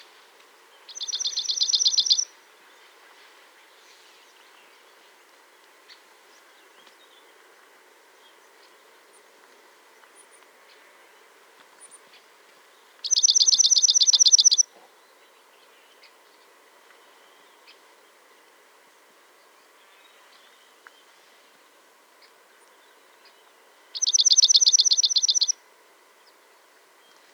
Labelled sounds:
Cirl Bunting (Emberiza cirlus)
- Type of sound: song
- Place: Ersa, Haute-Corse, Corsica, France
- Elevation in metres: 0
- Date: 2019-04-15 07:00